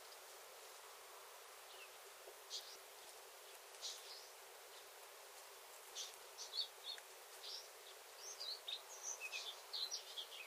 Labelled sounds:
Bluethroat (Luscinia svecica)
- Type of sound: subsong